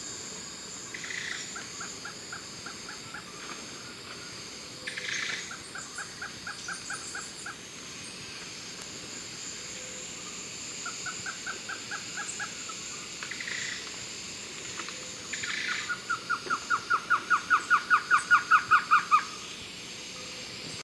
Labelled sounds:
Blue-crowned Trogon (Trogon curucui)
- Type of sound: duet